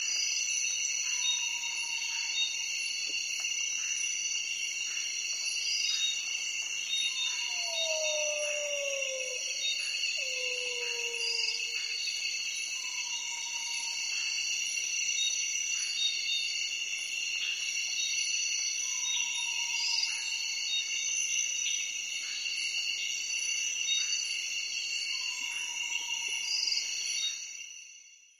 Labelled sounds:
Latham's Francolin (Peliperdix lathami)
- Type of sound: song
- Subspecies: lathami
- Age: adult
- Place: Parc National de la forêt de Taï (Camp Mangabey area), Ivory Coast
- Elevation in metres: 200
- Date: 2023-10-30 22:00
- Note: The plaintive call in the foreground is that of a Nadinia